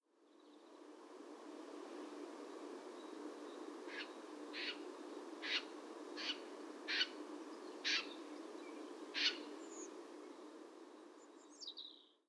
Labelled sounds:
Common Snipe (Gallinago gallinago)
- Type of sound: nocturnal flight call
- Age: adult
- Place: Bielefeld, North Rhine-Westphalia, Germany
- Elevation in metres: 110
- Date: 2021-04-02 05:08
- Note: Flight calls (Filters: Highpass 300 Hz 48db; fade in & fade out)